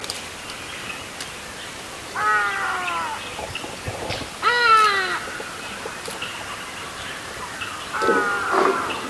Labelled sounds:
Hadada Ibis (Bostrychia hagedash)
- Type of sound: call
- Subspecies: brevirostris
- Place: Bouna, Savanes, Ivory Coast
- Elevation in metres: 200
- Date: 2018-01-23 06:30